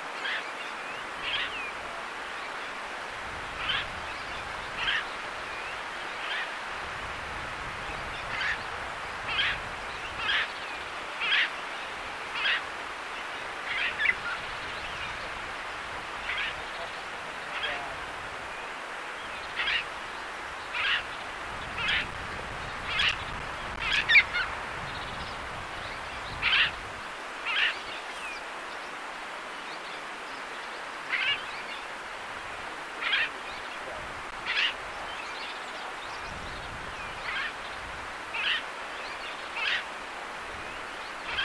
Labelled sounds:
Szechenyi's Monal-Partridge (Tetraophasis szechenyii)
- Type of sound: call